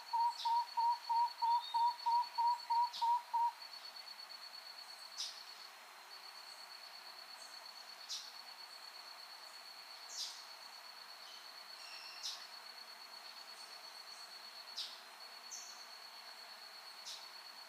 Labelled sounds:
Spotted Bamboowren (Psilorhamphus guttatus)
- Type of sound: song